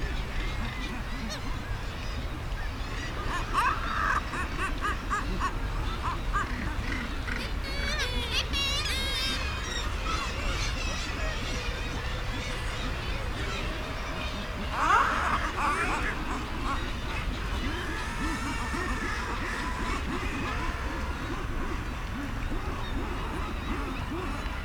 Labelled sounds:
Common Murre (Uria aalge)
- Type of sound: call